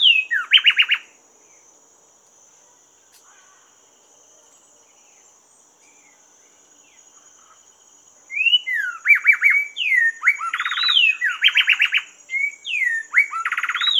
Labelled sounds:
Black-throated Wren (Pheugopedius atrogularis)
- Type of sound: song